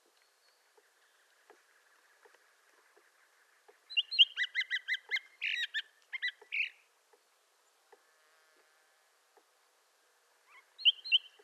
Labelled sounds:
Curve-billed Thrasher (Toxostoma curvirostre)